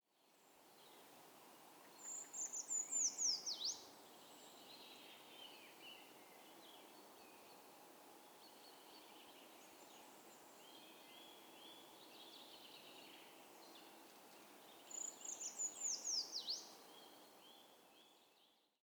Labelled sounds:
Eurasian Treecreeper (Certhia familiaris)
- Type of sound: song
- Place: Gemeinde Schlins (near Schlins), Feldkirch, Vorarlberg, Austria
- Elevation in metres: 550
- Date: 2022-03-04 10:15
- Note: same individual as XC705845 and XC705846 obviously there is an individual with this short song variation without a fast trill, I heard this song many times around a locality called "Turbastall" the days before, also in February, the bird never changed to a full song with a fast trill